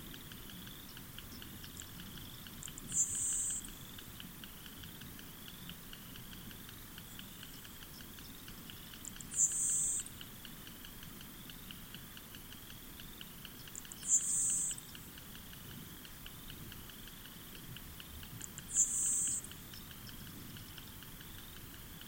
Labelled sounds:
Yellow Rail (Coturnicops noveboracensis)
- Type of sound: clicking